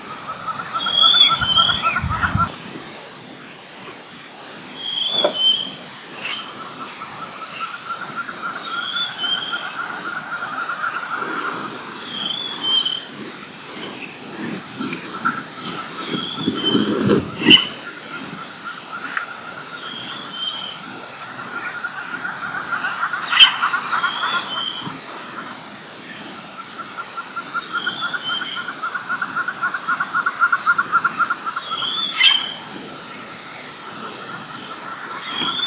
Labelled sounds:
Grey Tit-Flycatcher (Myioparus plumbeus)
- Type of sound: song
- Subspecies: catoleucus
- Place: Borakalalo, North West, South Africa
- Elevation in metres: 1000
- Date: 2013-04-01 10:40